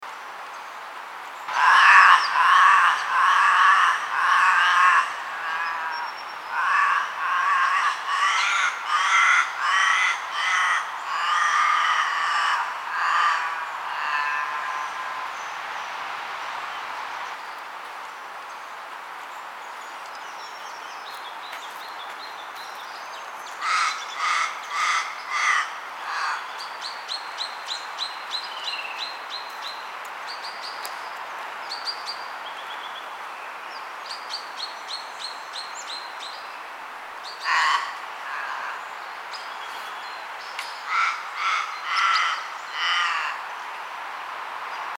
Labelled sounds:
Forest Raven (Corvus tasmanicus)
- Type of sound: call
- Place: Adventure Bay, Tasmania, Australia
- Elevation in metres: 0
- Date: 2015-11-01 11:22